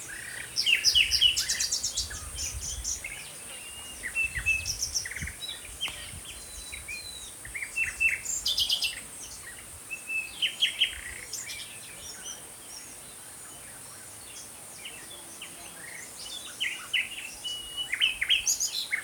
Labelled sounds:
Common Nightingale (Luscinia megarhynchos)
- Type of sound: song
- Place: Tortilis Camp, Amboseli, Kajiado County, Kenya
- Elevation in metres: 1100
- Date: 2024-01-15 11:22